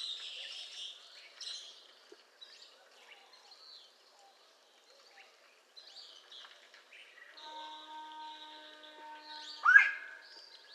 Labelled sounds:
Elegant Quail (Callipepla douglasii)